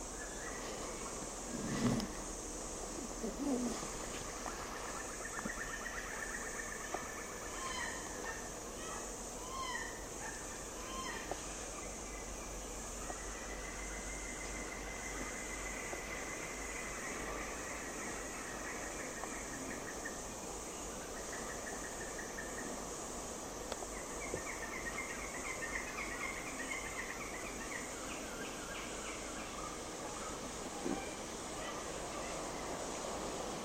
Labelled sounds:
New Caledonian Friarbird (Philemon diemenensis)
- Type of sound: call
- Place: Parc Provincial de La Riviere bleue, New Caledonia, France
- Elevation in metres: 550
- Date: 2016-10-21 12:30
- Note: Very vocal here this month and with a far greater variety of calls than I usually hear I also wish you had New Caledonia as a separate political entity and not just as France!